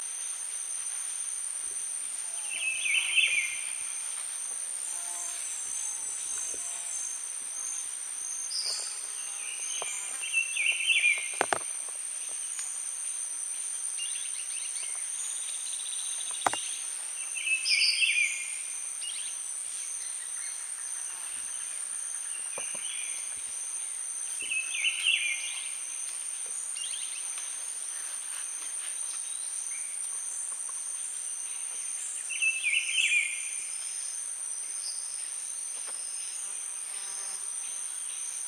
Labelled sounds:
Rufous-browed Peppershrike (Cyclarhis gujanensis)
- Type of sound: song
- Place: Montsinéry-Tonnegrande, Rivière des Cascades, French Guiana
- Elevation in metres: 10
- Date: 2018-11-11 09:00